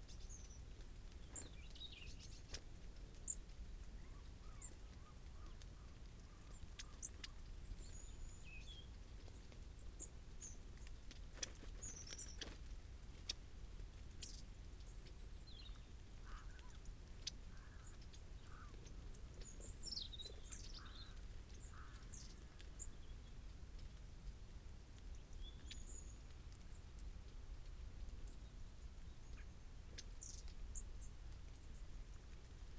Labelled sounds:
Long-tailed Tit (Aegithalos caudatus)
- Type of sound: call